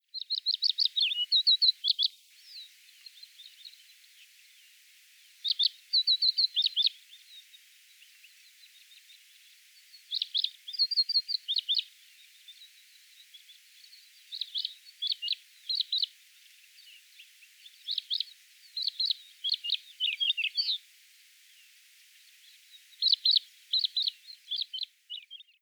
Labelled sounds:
Melodious Lark (Mirafra cheniana)
- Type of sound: song
- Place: Lichtenburg, Ngaka Modiri Molema, North West, South Africa
- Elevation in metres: 1500
- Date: 2019-06-17 07:00
- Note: Birdsin singing grassy area